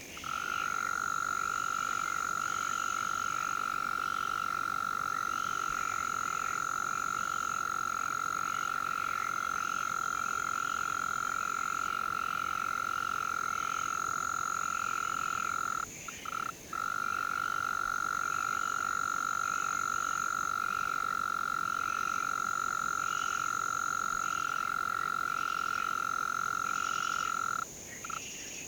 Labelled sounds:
European mole cricket (Gryllotalpa gryllotalpa)
- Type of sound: calling song